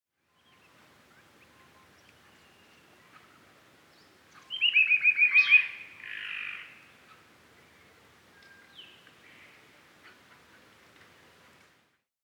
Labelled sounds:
White-browed Babbler (Pomatostomus superciliosus)
- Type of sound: call, song
- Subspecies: gilgandra
- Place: The Pilliga, New South Wales, Australia
- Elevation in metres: 320
- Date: 2020-06-27 09:30